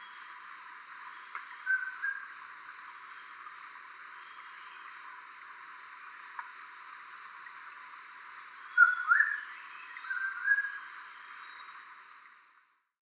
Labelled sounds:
Rusty-naped Pitta (Hydrornis oatesi)
- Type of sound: song